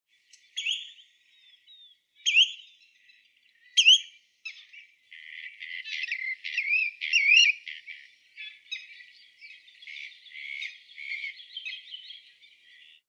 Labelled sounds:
Spotted Redshank (Tringa erythropus)